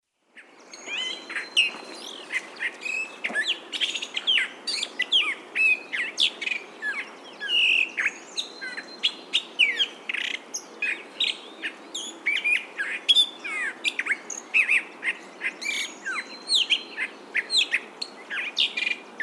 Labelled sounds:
Long-billed Thrasher (Toxostoma longirostre)
- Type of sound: song
- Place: Edinburg, Hidalgo, Texas, United States
- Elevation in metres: 20
- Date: 2017-04-26 08:00
- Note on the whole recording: Natural song from a bird perched in dead mesquite branches about 4m up amid Prosopis-dominated open South Texas brushland